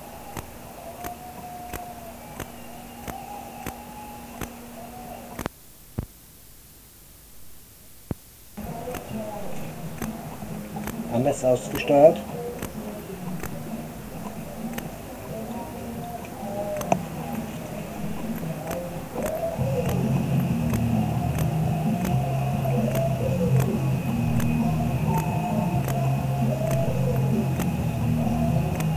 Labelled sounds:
Poecilimon inflatus
- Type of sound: calling song